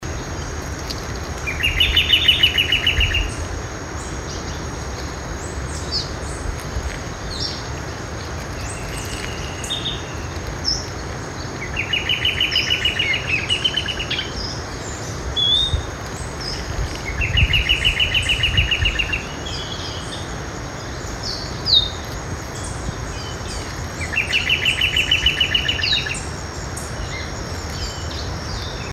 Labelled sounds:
Dusky Antbird (Cercomacroides tyrannina)
- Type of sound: duet, song
- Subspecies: tyrannina
- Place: Pichincha: Reserva Natural Kapari, San Miguel de los Bancos, Ecuador
- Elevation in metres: 770
- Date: 2021-04-05 11:02